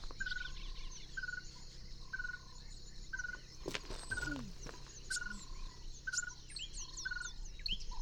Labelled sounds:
Yellow-fronted Tinkerbird (Pogoniulus chrysoconus)
- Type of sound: call
- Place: Bunyaruguru (near Kichwamba), Rubirizi, Western Region, Uganda
- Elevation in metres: 1000
- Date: 2020-03-10 09:30